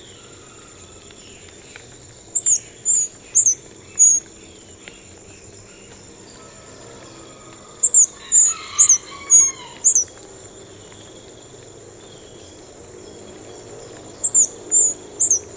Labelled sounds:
Rufous-tailed Hummingbird (Amazilia tzacatl)
- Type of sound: song